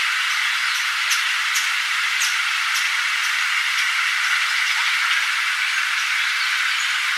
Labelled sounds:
Berylline Hummingbird (Saucerottia beryllina)
- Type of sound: flight call
- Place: Arroyo Hondo, Km 260 on Carretera 16 west of Yécora, Sonora, Mexico
- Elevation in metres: 1700
- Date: 2015-08-15 07:30